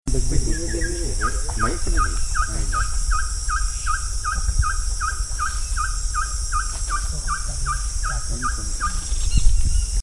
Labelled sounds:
Ferruginous Pygmy Owl (Glaucidium brasilianum)
- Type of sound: song
- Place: Peru near Imazita, Amazonas, Peru
- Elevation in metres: 300
- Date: 2006-09-19 15:30